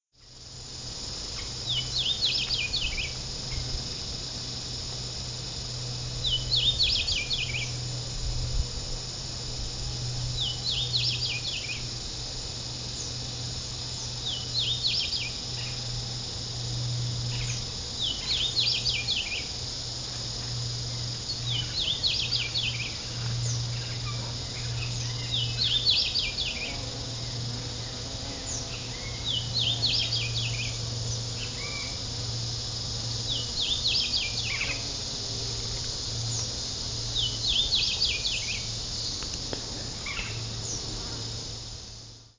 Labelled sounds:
Blue Bunting (Cyanocompsa parellina)
- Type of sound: song
- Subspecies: parellina
- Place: Puente Seco, Coatepec, Veracruz, Mexico
- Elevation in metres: 1200
- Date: 2019-06-07 09:00